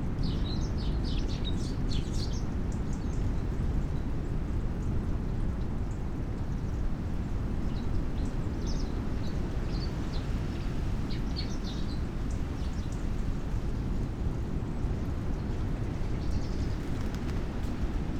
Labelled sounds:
Eurasian Tree Sparrow (Passer montanus)